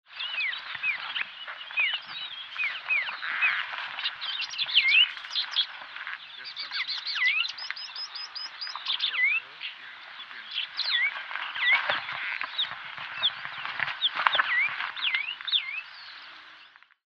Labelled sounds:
Short-tailed Lark (Spizocorys fremantlii)
- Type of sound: call
- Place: Engikaret Lark plains, Arusha, Tanzania
- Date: 2019-10-30 08:00